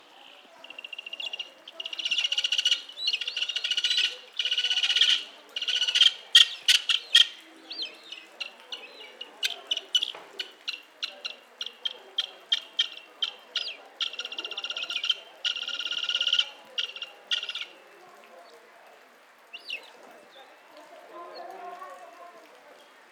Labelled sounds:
Vulturine Guineafowl (Acryllium vulturinum)
- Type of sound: call, song
- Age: adult
- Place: Mpala Research Centre, Kenya
- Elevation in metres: 1700
- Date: 2022-08-26 16:30